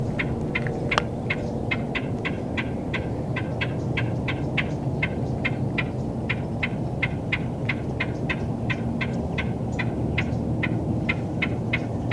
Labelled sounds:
Cactus Wren (Campylorhynchus brunneicapillus)
- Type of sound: call
- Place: Frank G. Bonelli Park, San Dimas, Los Angeles County, California, United States
- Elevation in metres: 300
- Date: 2018-01-28 09:21